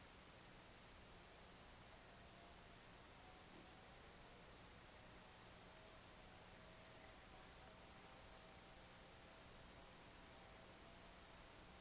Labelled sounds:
Blue-and-black Tanager (Tangara vassorii)
- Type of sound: call